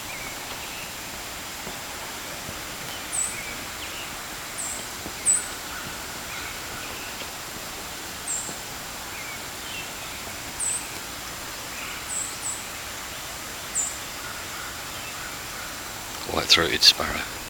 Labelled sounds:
White-throated Sparrow (Zonotrichia albicollis)
- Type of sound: flight call